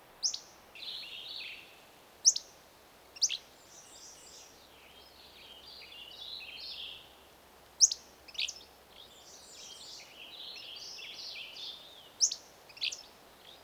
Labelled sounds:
Hammond's Flycatcher (Empidonax hammondii)
- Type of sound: song
- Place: Domano Park, Canada
- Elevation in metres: 600
- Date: 2022-06-12 06:00